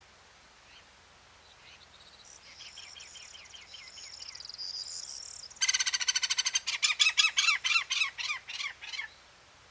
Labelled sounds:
Great Spotted Cuckoo (Clamator glandarius)
- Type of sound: call, song
- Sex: female, male
- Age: adult
- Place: Alto Guadalquivir (near Villafranca de Córdoba), Córdoba, Andalucía, Spain
- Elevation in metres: 170
- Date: 2018-04-17
- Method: in the hand
- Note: Pareja en cortejo. Hábitat de pastizal ganadero con acebuches, encinas y pinos dispersos